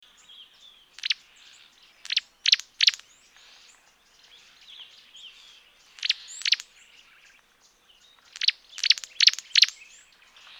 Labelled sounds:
Grey-backed Camaroptera (Camaroptera brevicaudata)
- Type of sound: song
- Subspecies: abessinica
- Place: Gambela, trail from the Metu road to the Baro River, Ethiopia
- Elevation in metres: 460
- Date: 2014-12-14 15:15
- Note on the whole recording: song from the same bird as in XC277081, in response to playback